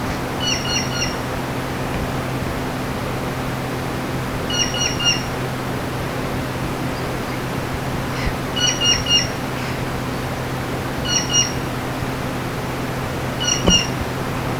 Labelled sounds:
Green Jay (Cyanocorax luxuosus)
- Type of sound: call
- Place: Quintana Roo, Coba Ruins, Mexico
- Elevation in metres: 20
- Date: 1989-02-21